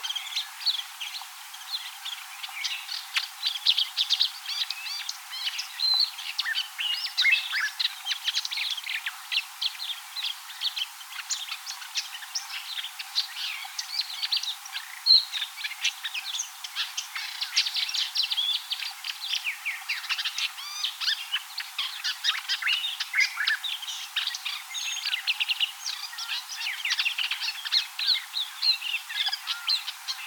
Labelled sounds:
Icterine Warbler (Hippolais icterina)
- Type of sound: song
- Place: Moqhaka Local Municipality, Northern Free State, Free State, South Africa
- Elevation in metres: 1300
- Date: 2021-03-05 06:00